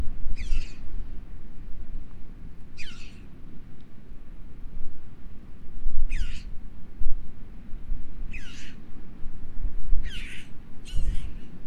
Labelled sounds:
Red-billed Chough (Pyrrhocorax pyrrhocorax)
- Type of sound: call
- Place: Cylch-y-Garn (near Rhyd-wyn), Isle of Anglesey, Wales, United Kingdom
- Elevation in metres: 10
- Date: 2022-06-19 14:19